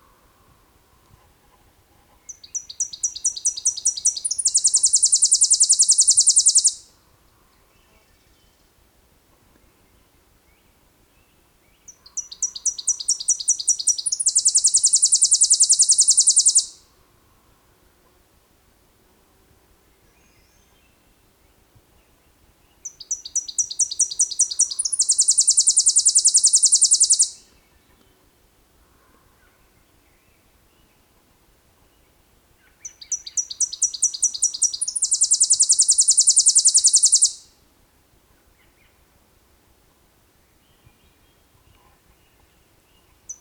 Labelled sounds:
Tennessee Warbler (Leiothlypis peregrina)
- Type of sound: song